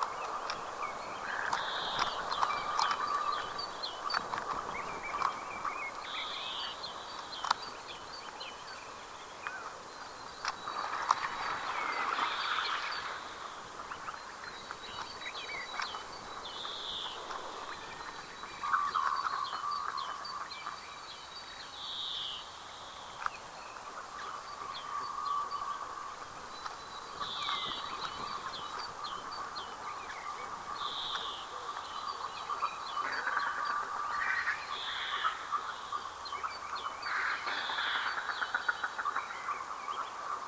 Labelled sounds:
Common Merganser (Mergus merganser)
- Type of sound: song